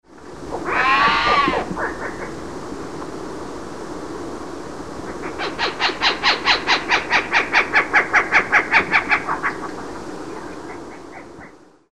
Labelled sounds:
Rufous-legged Owl (Strix rufipes)
- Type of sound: song
- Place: PN Lago Puelo, Chubut, Argentina